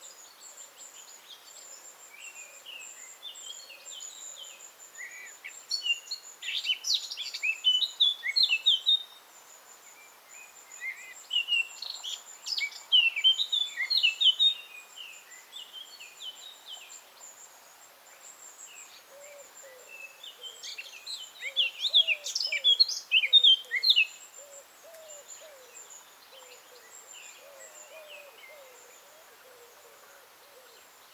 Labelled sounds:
Eurasian Blackcap (Sylvia atricapilla)
- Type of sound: song